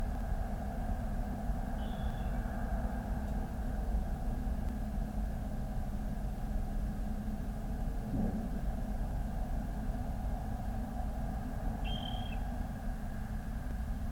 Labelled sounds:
Water Rail (Rallus aquaticus)
- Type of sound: nocturnal flight call
- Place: Great Britain (near Allesley), West Midlands, England, United Kingdom
- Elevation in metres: 100
- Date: 2021-03-23 03:11
- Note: This sounds like a Water Rail to me. Would be grateful for other comments. Recording was made from my garden in a semi-rural/suburban area on the outskirts of Coventry UK. The area borders farmland and is well wooded. Date 23/03/2021, time 03:11. Weather conditions, 2ºC, wind direction:SW wind speed:2mph, mist. No modification to recording